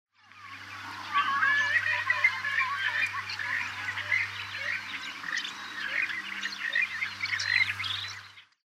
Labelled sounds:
African Swamphen (Porphyrio madagascariensis)
- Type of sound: call
- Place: Eluanata dam, Monduli, Tanzania
- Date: 2019-11-09 08:00